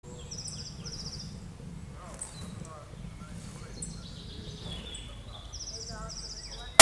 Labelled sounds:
Eurasian Blue Tit (Cyanistes caeruleus)
- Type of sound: call
- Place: Rapino, Provincia di Chieti, Abruzzo, Italy
- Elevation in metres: 800
- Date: 2016-03-28 13:30
- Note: In the forest, in the national park of the Majella, in an area of large presence of pines. It' s probably a tit...but which?